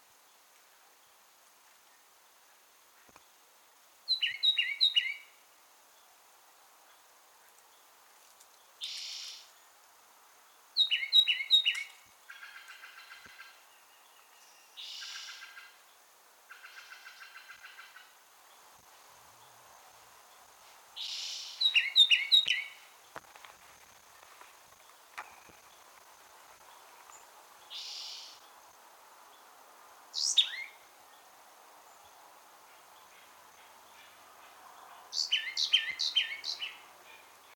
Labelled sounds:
Oak Titmouse (Baeolophus inornatus)
- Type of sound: song